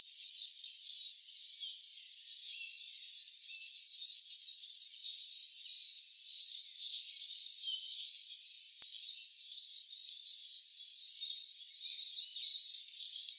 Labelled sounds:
Common Firecrest (Regulus ignicapilla)
- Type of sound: song
- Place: Grabiszynski Park (near Wrocław), Wrocław, Województwo dolnośląskie, Poland
- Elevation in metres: 130
- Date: 2019-03-30 16:30
- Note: Bird found in a mixed forest park in a conifer patch; sunny and clear skies. Another male was singing near. Normalized, high pass filter 48 db 4000 Hz